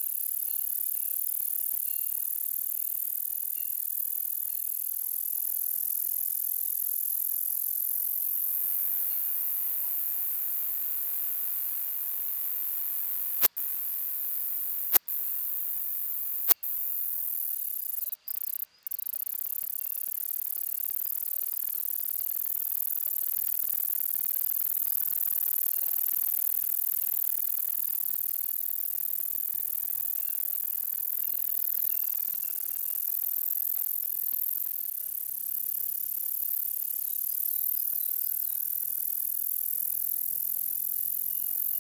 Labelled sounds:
Large Saw-tailed Bush-cricket (Polysarcus denticauda)